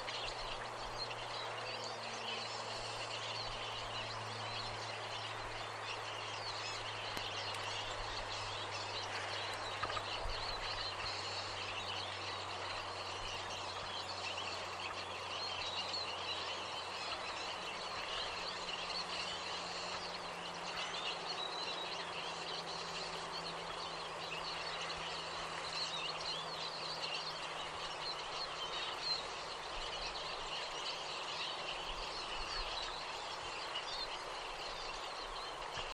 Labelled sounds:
Eurasian Siskin (Spinus spinus)
- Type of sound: song